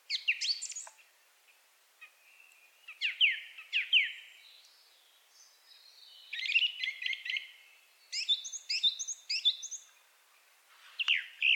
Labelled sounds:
Song Thrush (Turdus philomelos)
- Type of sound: song